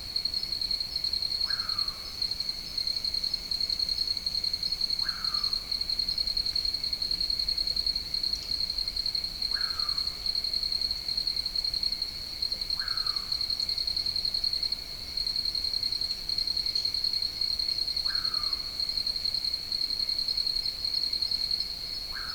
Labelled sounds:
Ocellated Poorwill (Nyctiphrynus ocellatus)
- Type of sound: song